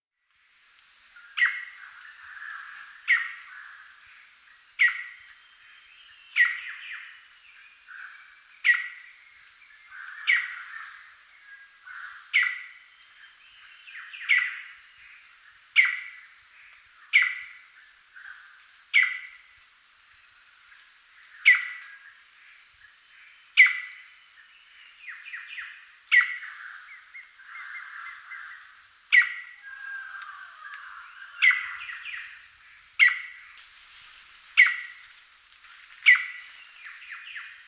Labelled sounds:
White-lined Antbird (Myrmoborus lophotes)
- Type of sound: call
- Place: Amazon Manu Lodge, Madre de Dios, Peru
- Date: 2009-07-23 07:30
- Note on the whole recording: ID certainty 80%. (Archiv. tape 543 side A track 108 seq. A)